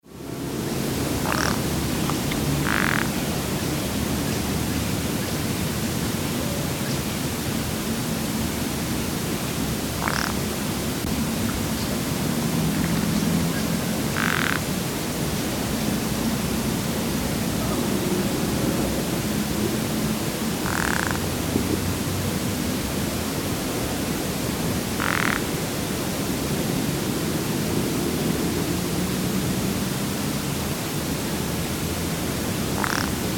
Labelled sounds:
Croaking Ground Dove (Columbina cruziana)
- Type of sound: song
- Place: Guayas: 2.3 km E Pacoa, Ecuador
- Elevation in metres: 70
- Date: 2021-08-24 06:45